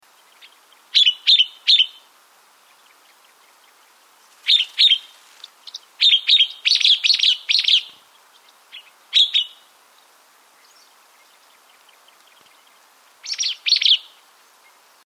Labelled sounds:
Cape Bulbul (Pycnonotus capensis)
- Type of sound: call
- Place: Koeberg Nature Reserve, South Africa
- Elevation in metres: 20
- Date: 2010-05-28 9:47